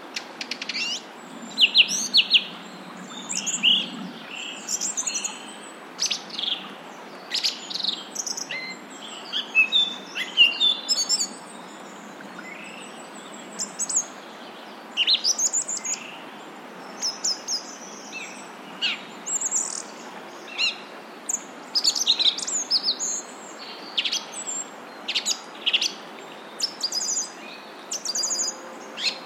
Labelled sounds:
Song Thrush (Turdus philomelos)
- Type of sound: song